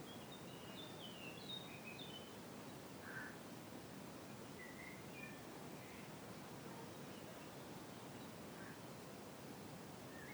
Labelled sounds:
Eurasian Blackcap (Sylvia atricapilla)